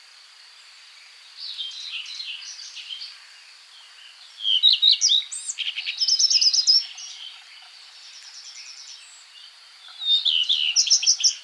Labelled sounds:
Common Redstart (Phoenicurus phoenicurus)
- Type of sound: song